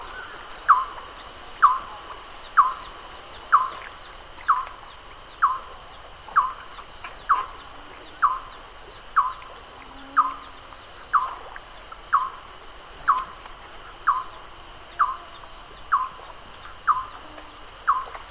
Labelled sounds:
Band-tailed Nighthawk (Nyctiprogne leucopyga)
- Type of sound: song
- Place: Pantanal, Pixaim area, Mato Grosso, Brazil
- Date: 2005-07-30 18:00
- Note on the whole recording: ID certainty 100%. (Archiv. tape 378 side B track 4 seq. B)